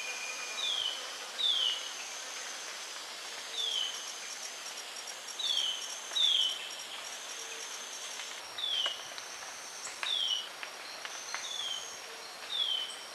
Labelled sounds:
Alagoas Antwren (Myrmotherula snowi)
- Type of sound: song